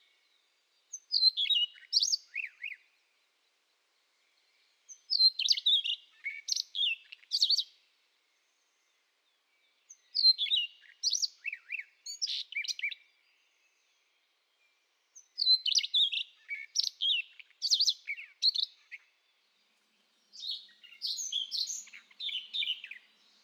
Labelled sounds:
Siberian Rubythroat (Calliope calliope)
- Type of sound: song